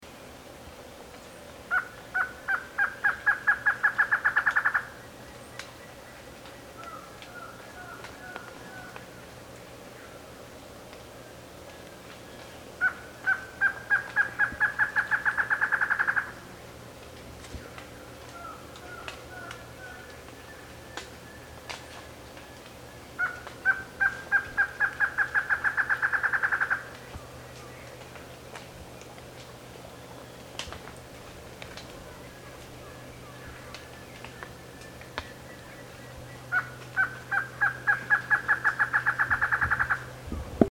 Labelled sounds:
Natterer's Slaty Antshrike (Thamnophilus stictocephalus)
- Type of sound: song
- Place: Pousada Jardim da Amazônia, Brazil
- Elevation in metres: 300
- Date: 2018-07-04 07:00